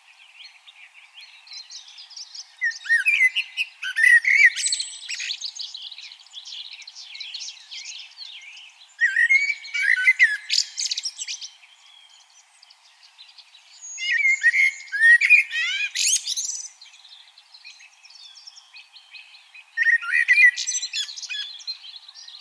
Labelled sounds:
Common Blackbird (Turdus merula)
- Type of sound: song